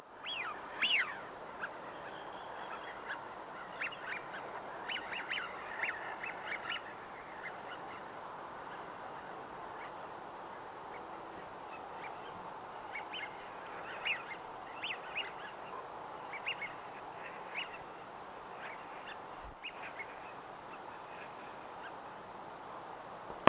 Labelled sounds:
Eurasian Wigeon (Mareca penelope)
- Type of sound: call
- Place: Saleen Creek, County Cork, Ireland
- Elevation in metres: 0
- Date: 2019-01-01 15:00